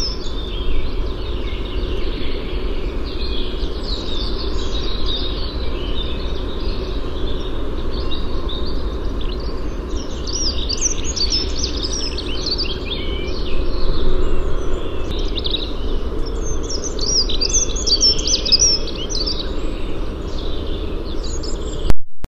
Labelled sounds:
Dunnock (Prunella modularis)
- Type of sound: Song